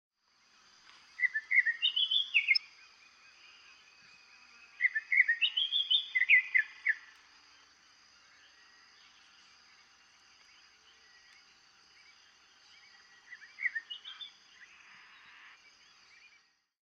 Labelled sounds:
Tropical Mockingbird (Mimus gilvus)
- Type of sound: song
- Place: AM Suriname Zanderij, Airport area
- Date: 2014-03-14